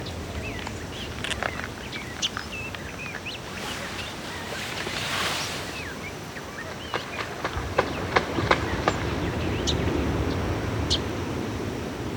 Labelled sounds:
Grey Thrasher (Toxostoma cinereum)
- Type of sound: song
- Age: adult, juvenile
- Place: Todos Santos, La Paz, Baja California Sur, Mexico
- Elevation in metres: 10
- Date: 2023-02-19 14:49
- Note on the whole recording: Two birds in a mesquite type bush with one singing